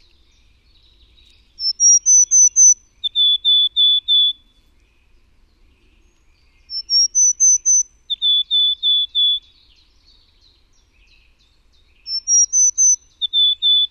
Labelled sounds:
Willow Tit (Poecile montanus)
- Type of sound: song